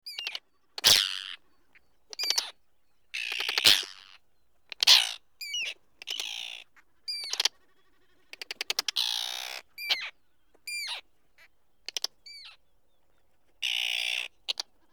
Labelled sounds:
Arctic Tern (Sterna paradisaea)
- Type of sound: alarm call, flight call
- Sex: male
- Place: Thingvellir, Iceland
- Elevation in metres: 130
- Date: 1996-06-13